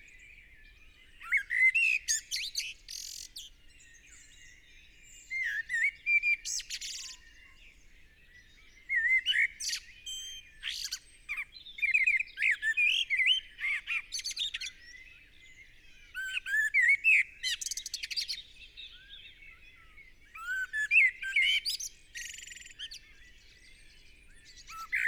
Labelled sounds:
Common Blackbird (Turdus merula)
- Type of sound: song